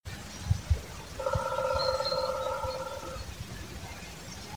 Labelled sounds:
Black Woodpecker (Dryocopus martius)
- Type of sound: drumming
- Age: adult
- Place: Klokočevik, Općina Garčin, Brodsko-posavska županija, Croatia
- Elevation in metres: 200
- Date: 2021-02-23 09:30